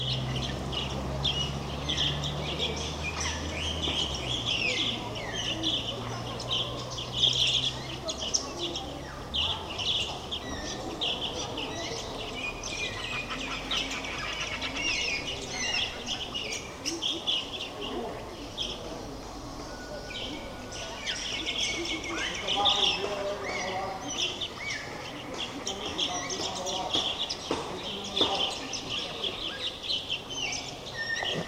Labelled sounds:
Grey-headed Lovebird (Agapornis canus)
- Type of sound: call
- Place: Mahajanga Province; Ankarafantsika National Park, Madagascar
- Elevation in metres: 180
- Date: 2017-11-24 08:00